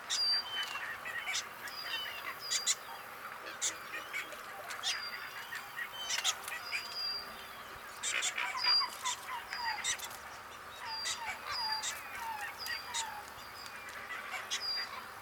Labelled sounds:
Red-winged Blackbird (Agelaius phoeniceus)
- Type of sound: begging call